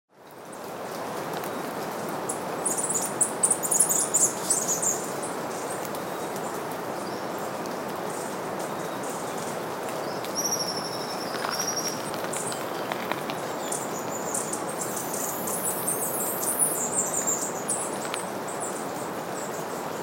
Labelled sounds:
Violet-headed Hummingbird (Klais guimeti)
- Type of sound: call, song
- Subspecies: guimeti
- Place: Copalinga Lodge, Zamora, Zamora Chinchipe, Ecuador
- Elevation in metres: 950
- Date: 2014-04-26 10:00